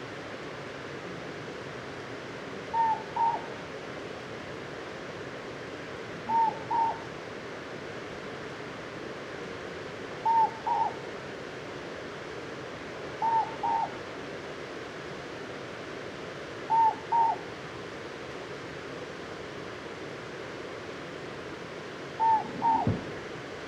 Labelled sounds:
Morepork (Ninox novaeseelandiae)
- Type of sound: song